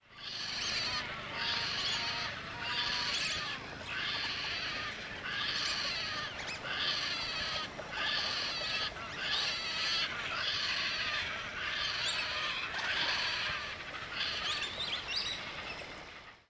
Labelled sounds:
Painted Stork (Mycteria leucocephala)
- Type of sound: begging call
- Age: juvenile
- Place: Shreenagar Rural, Bharatpur, Rajasthan, India
- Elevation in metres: 180
- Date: 2016-12-21 17:00
- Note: Young, almost fledged, calling from nests on colony